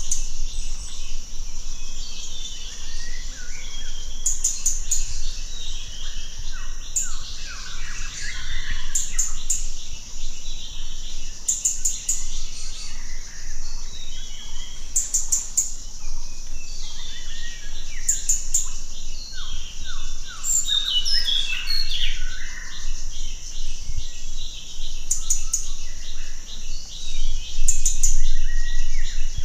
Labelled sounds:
Blue-throated Blue Flycatcher (Cyornis rubeculoides)